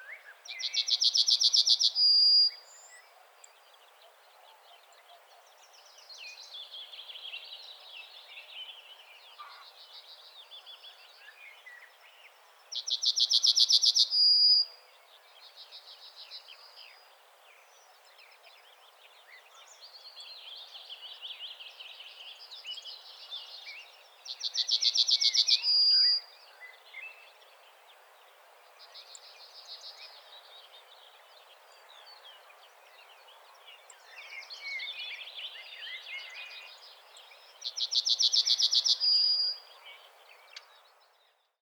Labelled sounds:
Yellowhammer (Emberiza citrinella)
- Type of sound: song